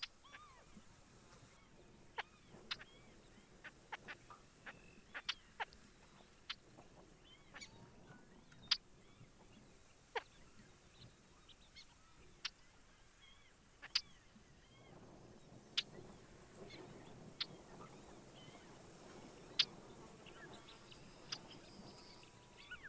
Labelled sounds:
Pied-billed Grebe (Podilymbus podiceps)
- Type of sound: call